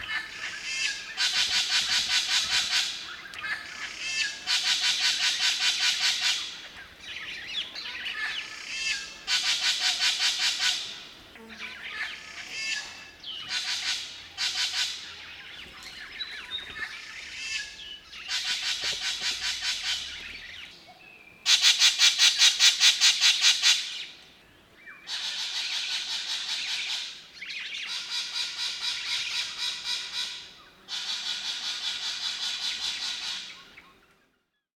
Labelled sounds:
Spangled Drongo (Dicrurus bracteatus)